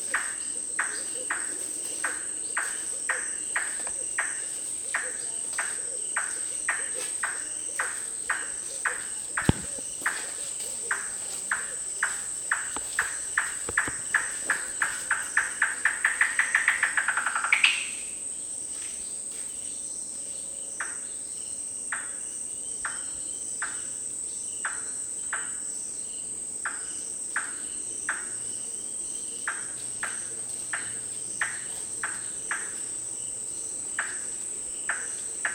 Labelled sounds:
Western Nicator (Nicator chloris)
- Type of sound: song